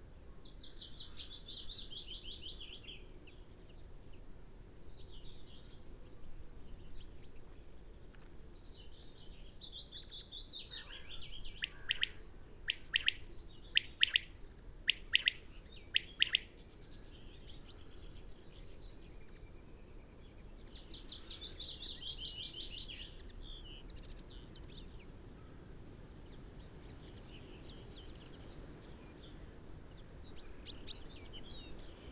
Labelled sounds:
Common Quail (Coturnix coturnix)
- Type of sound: call